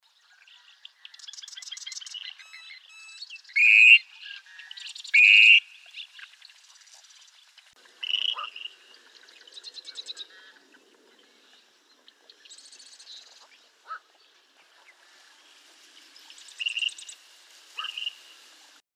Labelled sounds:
Clark's Grebe (Aechmophorus clarkii)
- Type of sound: call
- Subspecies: transitionalis
- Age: adult
- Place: Bear River Migratory Bird Refuge, Box Elder County, UT, United States
- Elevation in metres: 1300
- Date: 2018-06-15 05:32
- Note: interval altered at 0:07; not necessarily the same bird